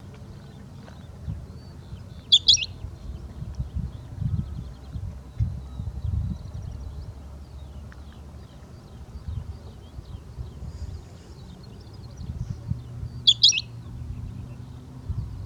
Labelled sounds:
Stubble Quail (Coturnix pectoralis)
- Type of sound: call
- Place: Wallaroo, Yass Valley Council, New South Wales, Australia
- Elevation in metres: 550
- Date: 2020-11-07 08:17